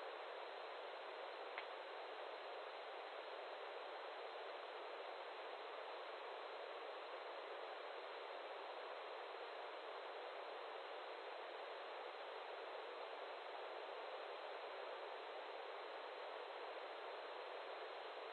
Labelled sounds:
Tawny Owl (Strix aluco)
- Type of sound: song